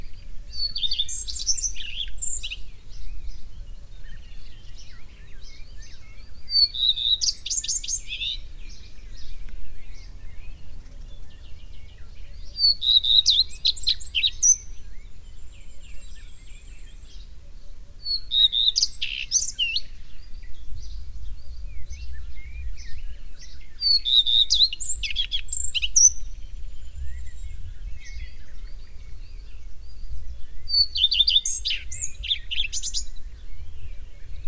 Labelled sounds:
Common Redstart (Phoenicurus phoenicurus)
- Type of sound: song
- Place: Lauret, Hérault, Languedoc-Roussillon Midi-Pyrénées, France
- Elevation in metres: 180
- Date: 2013-05-31 09:00
- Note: Tascam DR05 et Parabole Telinga mono - Normalized with Audacity. Lauret 34, le 31 mai 2013. And PASDOM, UPUEPO